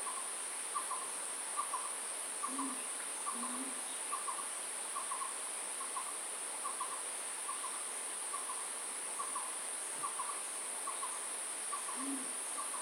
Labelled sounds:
Mountain Imperial Pigeon (Ducula badia)
- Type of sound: song